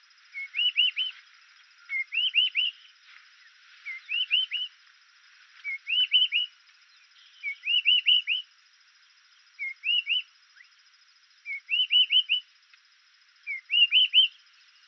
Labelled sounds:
White-browed Scrub Robin (Cercotrichas leucophrys)
- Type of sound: song
- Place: Nairobi National Park (near Nairobi), Nairobi, Kenya
- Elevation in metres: 1600
- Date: 2022-04-23 15:00